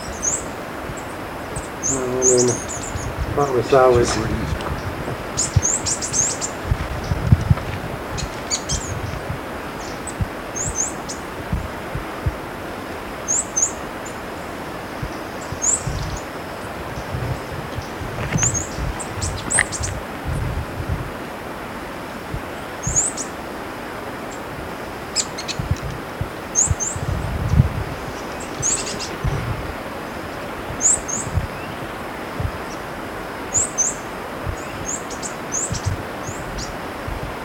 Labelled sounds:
Metallic-green Tanager (Tangara labradorides)
- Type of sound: call
- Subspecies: chaupensis
- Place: Zamora-Chinchipe: Chinapinza, Ecuador
- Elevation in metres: 1800
- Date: 2001-05-31 14:45